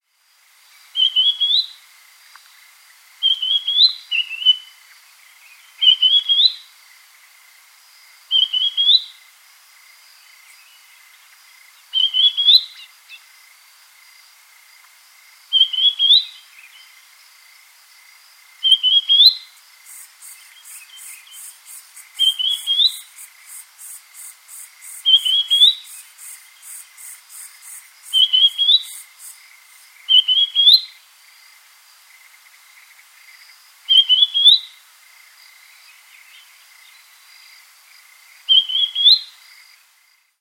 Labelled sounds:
White-browed Scrub Robin (Cercotrichas leucophrys)
- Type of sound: call
- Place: Port Alfred, Western District, Eastern Cape, South Africa
- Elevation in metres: 0
- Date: 2018-05-27 17:41